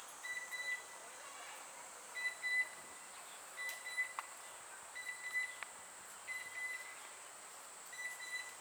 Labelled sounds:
Chestnut-winged Cuckoo (Clamator coromandus)
- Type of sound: song
- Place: Guang Yuan Shi, Si Chuan Sheng, China
- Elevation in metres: 480
- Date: 2020-06-07 17:00